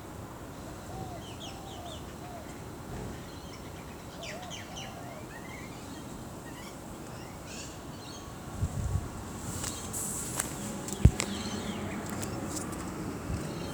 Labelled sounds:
Common Myna (Acridotheres tristis)